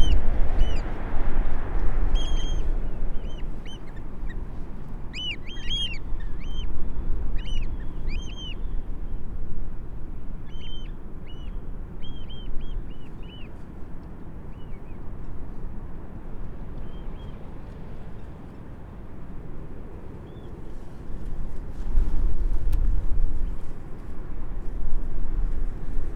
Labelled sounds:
Eurasian Oystercatcher (Haematopus ostralegus)